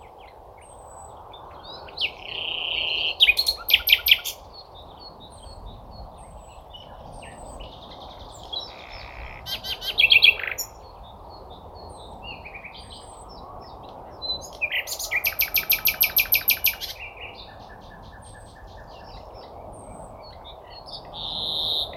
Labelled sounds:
Common Nightingale (Luscinia megarhynchos)
- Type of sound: song